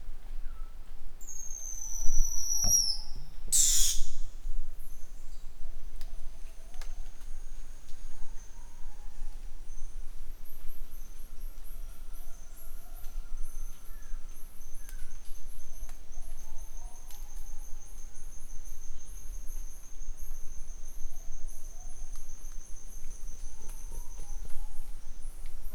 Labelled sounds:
Red-capped Manakin (Ceratopipra mentalis)
- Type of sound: song
- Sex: male
- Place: Rio Caña, Ngäbe-Buglé, Panama
- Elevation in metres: 0
- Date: 2018-09-30 11:59
- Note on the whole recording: Male manakin danced, wing-snapped, and sang from a branch about 4 m from me. He flew overhead several times, and his wing whirrs can be heard here